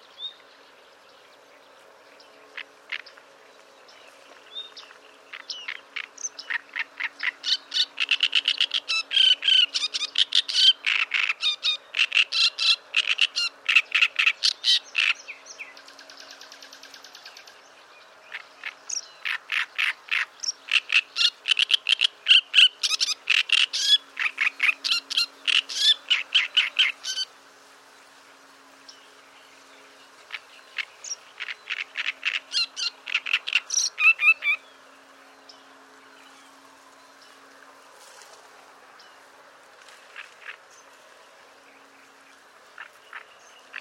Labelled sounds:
Great Reed Warbler (Acrocephalus arundinaceus)
- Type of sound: song